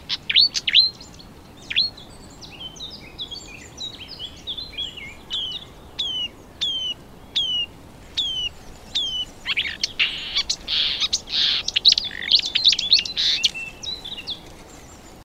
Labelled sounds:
Marsh Warbler (Acrocephalus palustris)
- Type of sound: song